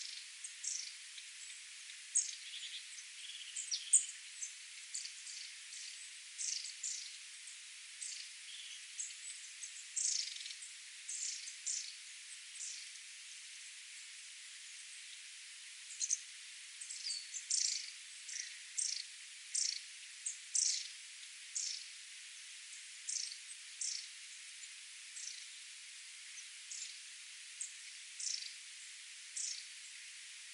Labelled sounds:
Long-tailed Tit (Aegithalos caudatus)